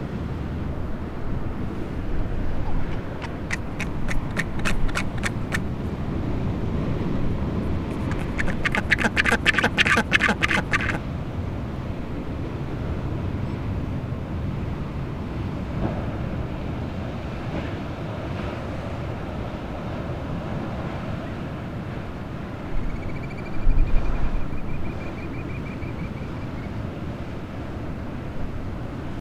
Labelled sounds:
Southern Rockhopper Penguin (Eudyptes chrysocome)
- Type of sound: call